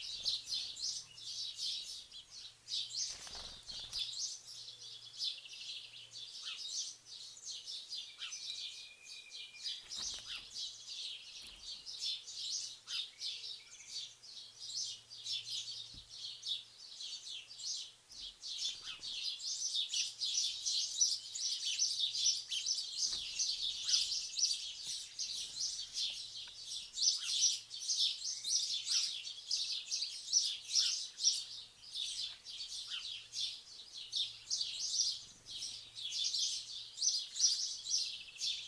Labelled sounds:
House Sparrow (Passer domesticus)